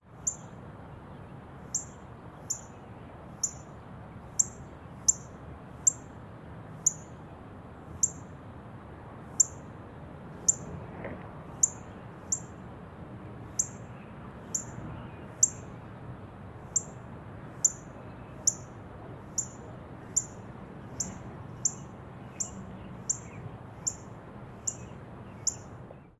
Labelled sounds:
Northern Cardinal (Cardinalis cardinalis)
- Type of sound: call
- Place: Powderhorn Park, Minneapolis, Hennepin, Minnesota, United States
- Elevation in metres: 250
- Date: 2011-05-09 12:45